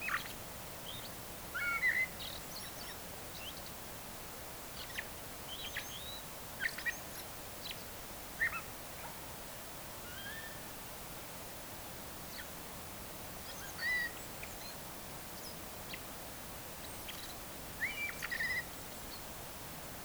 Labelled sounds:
Common Blackbird (Turdus merula)